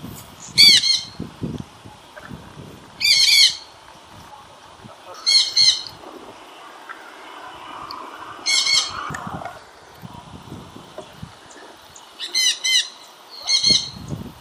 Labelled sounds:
Jandaya Parakeet (Aratinga jandaya)
- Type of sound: call, song
- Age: adult
- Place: Reserva Biológica de Pedra Talhada, Quebrangulo, Alagoas, Brazil
- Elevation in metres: 600
- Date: 2022-01-10 13:09